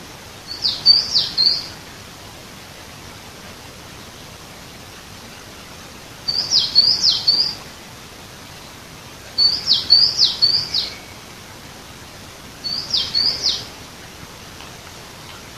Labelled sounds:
Coal Tit (Periparus ater)
- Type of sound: song